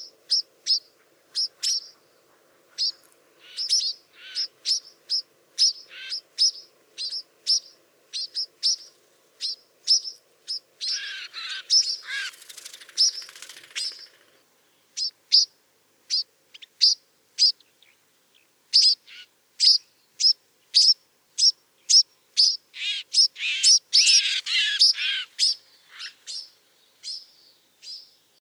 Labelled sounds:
White-winged Snowfinch (Montifringilla nivalis)